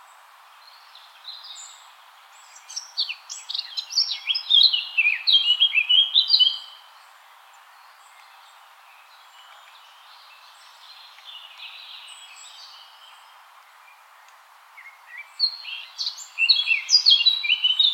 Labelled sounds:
Eurasian Blackcap (Sylvia atricapilla)
- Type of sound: song